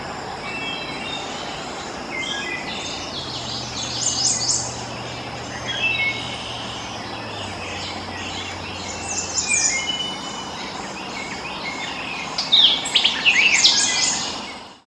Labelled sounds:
American Redstart (Setophaga ruticilla)
- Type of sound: song